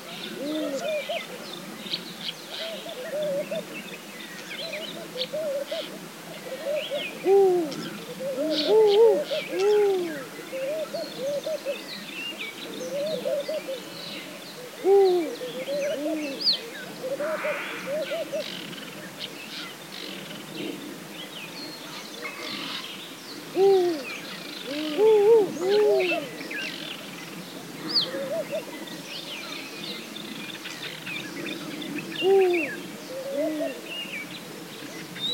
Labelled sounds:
Spotted Eagle-Owl (Bubo africanus)
- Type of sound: call